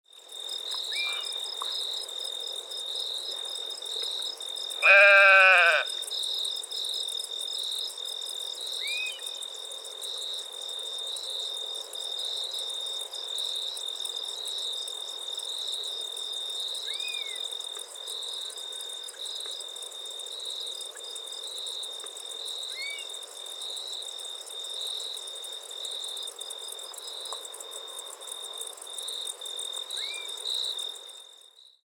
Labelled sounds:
Eurasian Stone-curlew (Burhinus oedicnemus)
- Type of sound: alarm call
- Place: Pag (near Kolan), Općina Pag, Zadarska županija, Croatia
- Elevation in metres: 110
- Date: 2021-08-15 21:00